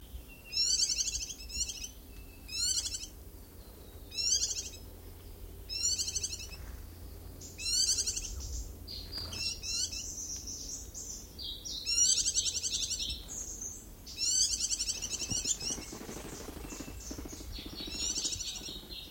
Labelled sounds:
Silvereye (Zosterops lateralis)
- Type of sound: call
- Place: Mangakino, Taupo District, Waikato, New Zealand
- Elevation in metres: 550
- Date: 2020-01-21 07:00